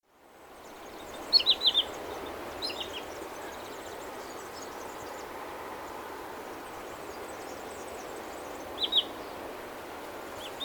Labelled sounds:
Wood Sandpiper (Tringa glareola)
- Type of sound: call
- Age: juvenile
- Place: Sentina Natural Regional Reserve, San Benedetto del Tronto, AP, Italy
- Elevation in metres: 0
- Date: 2016-07-14 18:30
- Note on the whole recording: A small ten birds flock relaxing in shallow water, quite silent